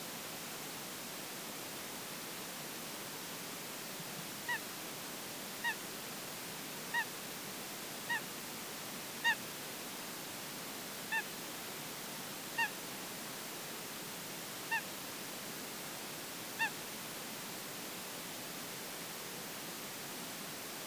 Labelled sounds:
Eurasian Coot (Fulica atra)
- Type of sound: nocturnal flight call
- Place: Bellecombe, Jura, Bourgogne-Franche-Comté, France
- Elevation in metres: 1200
- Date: 2020-04-12 22:30